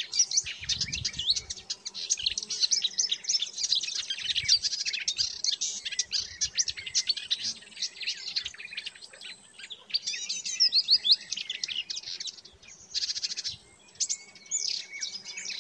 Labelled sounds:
Marsh Warbler (Acrocephalus palustris)